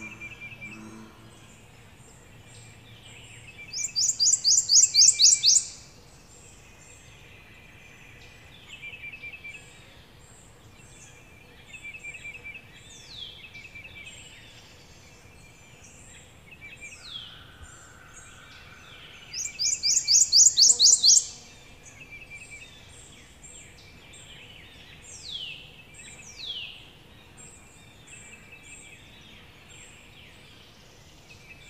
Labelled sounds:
Prothonotary Warbler (Protonotaria citrea)
- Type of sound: song